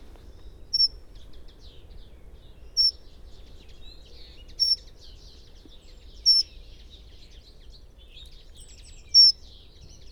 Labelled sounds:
Dunnock (Prunella modularis)
- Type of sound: call
- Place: Ryedale District (near West Heslerton), North Yorkshire, England, United Kingdom
- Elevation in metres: 170
- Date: 2017-04-05 07:48